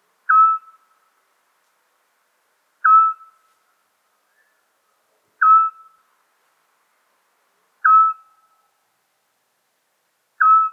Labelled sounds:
Eurasian Scops Owl (Otus scops)
- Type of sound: song